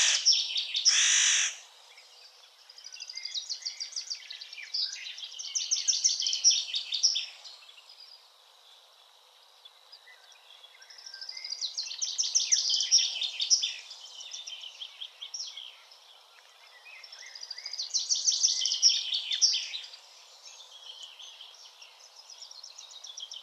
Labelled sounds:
Spotted Nutcracker (Nucifraga caryocatactes)